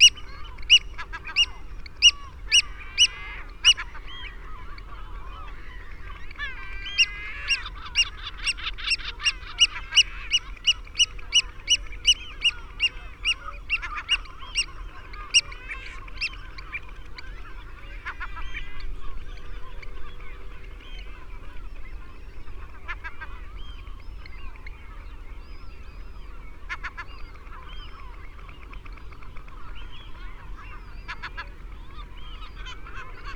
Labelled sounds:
Eurasian Oystercatcher (Haematopus ostralegus)